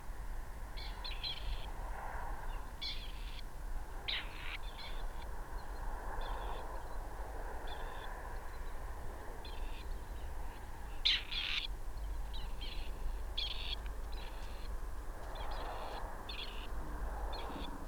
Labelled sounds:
Grey Partridge (Perdix perdix)